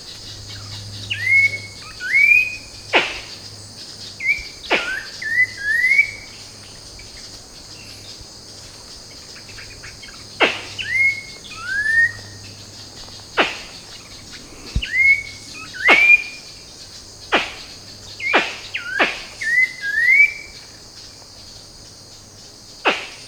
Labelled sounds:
Tanzanian Illadopsis (Illadopsis distans)
- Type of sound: song